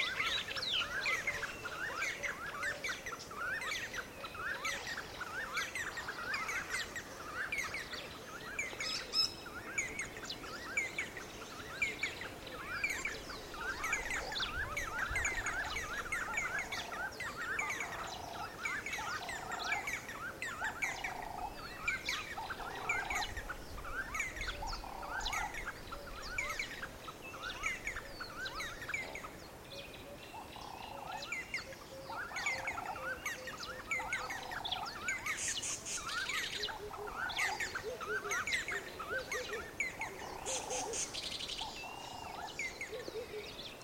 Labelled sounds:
D'Arnaud's Barbet (Trachyphonus darnaudii)
- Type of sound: song